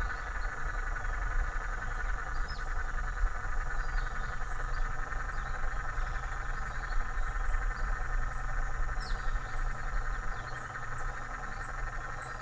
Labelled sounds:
Greater Ani (Crotophaga major)
- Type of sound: song